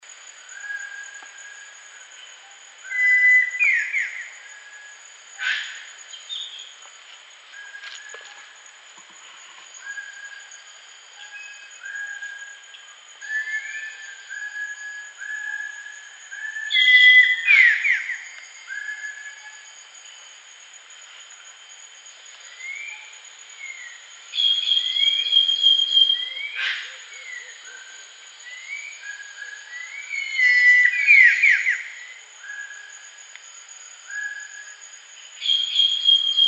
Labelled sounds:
Hook-billed Kingfisher (Melidora macrorrhina)
- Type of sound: song
- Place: Kiunga Km17 on road to Tabubil, Papua New Guinea
- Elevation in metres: 70
- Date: 2007-06-24 09:20